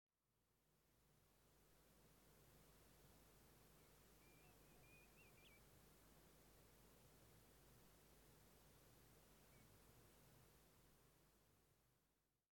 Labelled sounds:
European Golden Plover (Pluvialis apricaria)
- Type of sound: nocturnal flight call
- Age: adult
- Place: Rùm, Highland Council, Scotland, United Kingdom
- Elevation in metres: 10
- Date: 2022-12-12 22:25